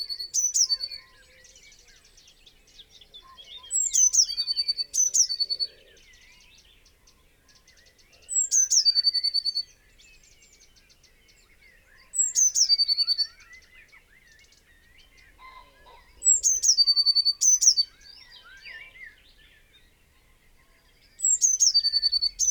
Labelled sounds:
Eurasian Blue Tit (Cyanistes caeruleus)
- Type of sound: call